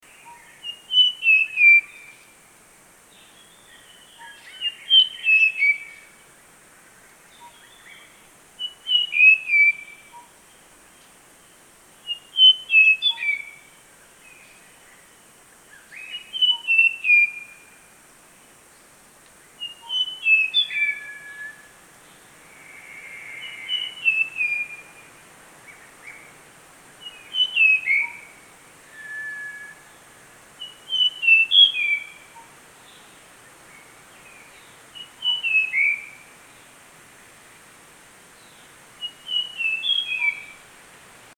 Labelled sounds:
Olive-flanked Ground Robin (Cossypha anomala)
- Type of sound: song
- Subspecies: macclounii
- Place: Manyenjere forest, Nyika NP, Zambia
- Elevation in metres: 2100
- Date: 2023-10-06